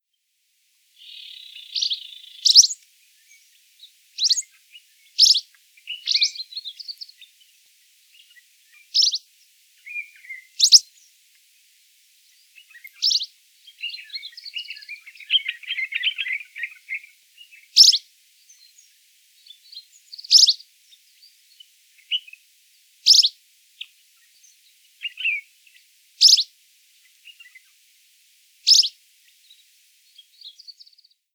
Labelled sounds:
Streaky-headed Seedeater (Crithagra gularis)
- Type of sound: song
- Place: Klerksdorp, Southern DC, North West, South Africa
- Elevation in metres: 1500
- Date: 2019-07-06 07:30